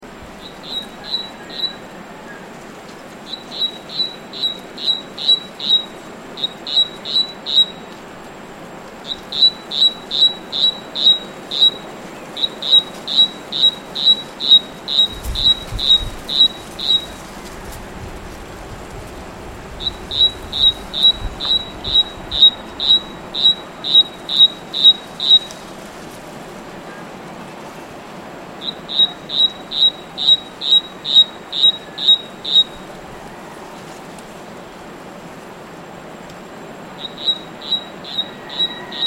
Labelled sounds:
Benguet Bush Warbler (Locustella seebohmi)
- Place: Bay Yo, Mt Polis, Luzon, Philippines
- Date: 2009-04-22 12:00
- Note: Benguet Bush-Warbler